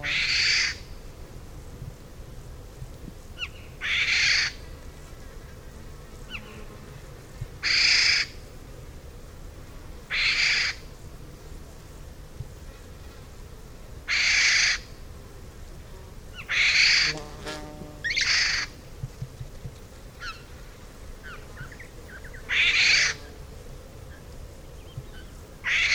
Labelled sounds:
Eurasian Golden Oriole (Oriolus oriolus)
- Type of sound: call